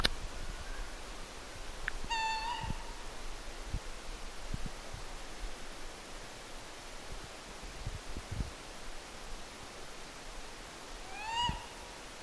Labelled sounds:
Boreal Owl (Aegolius funereus)
- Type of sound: alarm call
- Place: Gmina Mirsk (near Przecznica), lwówecki, Dolnośląskie, Poland
- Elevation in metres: 440
- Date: 2020-04-18 20:00
- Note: location inaccurate